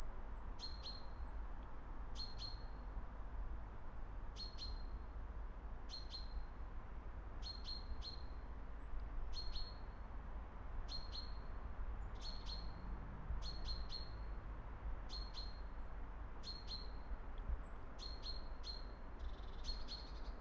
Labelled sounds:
Common Chaffinch (Fringilla coelebs)
- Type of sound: alarm call
- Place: Volkspark Schönholzer Heide (near Berlin), Berlin, Germany
- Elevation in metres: 50
- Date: 2019-07-28 14:30
- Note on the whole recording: Female chaffinch. Probably alarm call in presence of a sparrowhawk. The sparrowhawk was soaring directly above, clearly visible from the ground. The chaffinch was in the canopy (oak tree). The chaffinch was observed for 9:20 minutes, during which it sustained this call without pause. It stopped 3 minutes after the sparrowhawk had moved away. Other birds, blue tit and goldfinch, did not behave alarmed. Chaffinches are much heavier than blue tits or goldfinches, so they are probably more likely to be preyed upon by sparrowhawks. Dunning (2008) "CRC Handbook of Avian Body Masses": Chaffinch 22-28g, blue tit 10g, goldfinch 16g. Recorder Olympus LS-14, build-in stereo microphone, wind shield, no filter. Distance around 15m. Some wind and traffic noise